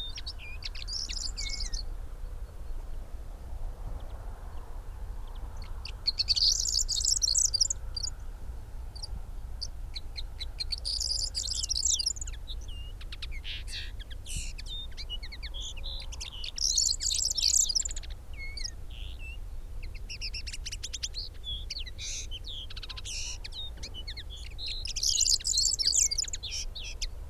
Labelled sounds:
Corn Bunting (Emberiza calandra)
- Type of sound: song